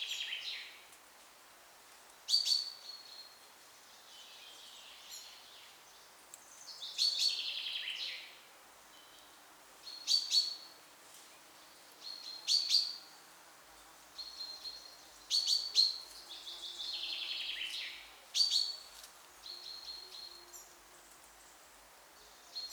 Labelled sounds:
Common Chaffinch (Fringilla coelebs)
- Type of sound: call